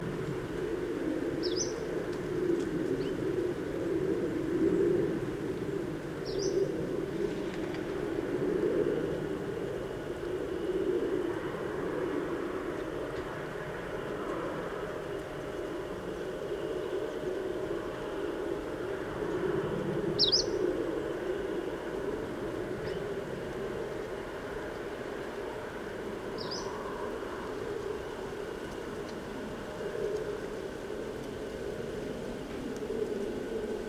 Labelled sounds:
Hume's Leaf Warbler (Phylloscopus humei)
- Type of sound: call
- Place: Gotland, Gotlands län, Sweden
- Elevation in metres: 30
- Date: 2016-11-03 16:30